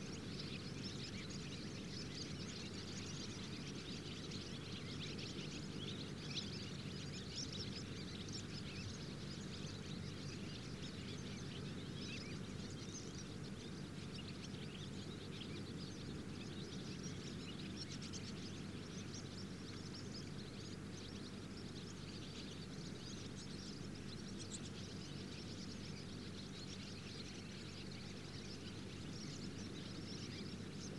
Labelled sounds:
Barn Swallow (Hirundo rustica)
- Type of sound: call